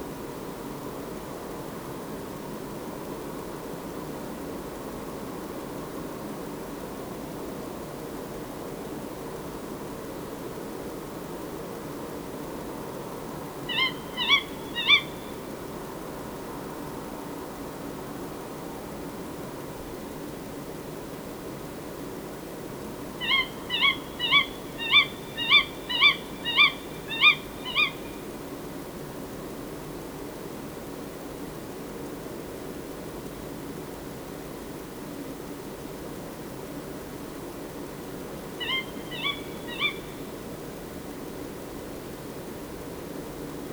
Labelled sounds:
Tawny Owl (Strix aluco)
- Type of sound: call